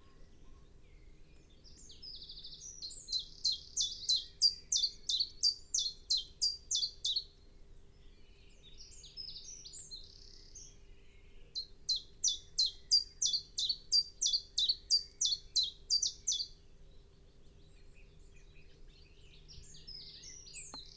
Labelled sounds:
Common Chiffchaff (Phylloscopus collybita)
- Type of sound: song